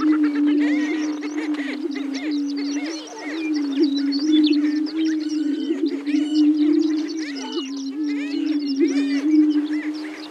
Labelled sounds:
Greater Prairie Chicken (Tympanuchus cupido)
- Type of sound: call